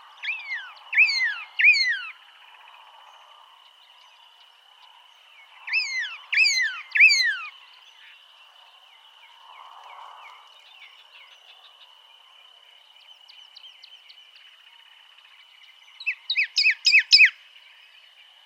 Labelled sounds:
Pyrrhuloxia (Cardinalis sinuatus)
- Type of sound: song